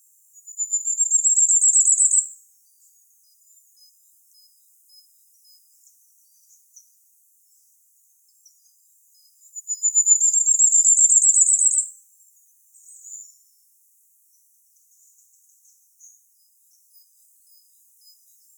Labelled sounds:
Common Firecrest (Regulus ignicapilla)
- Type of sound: call